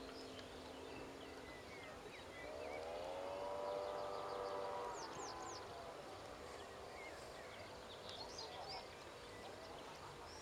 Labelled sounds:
Common Whitethroat (Curruca communis)
- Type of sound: song